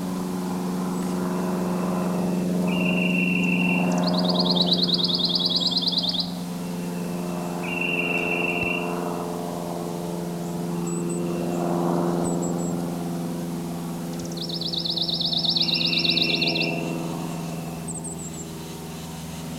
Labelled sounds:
Pine Warbler (Setophaga pinus)
- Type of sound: song